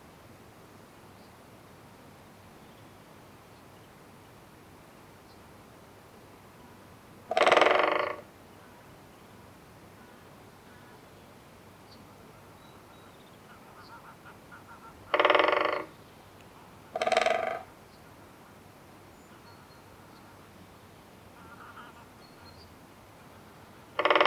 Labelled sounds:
Great Spotted Woodpecker (Dendrocopos major)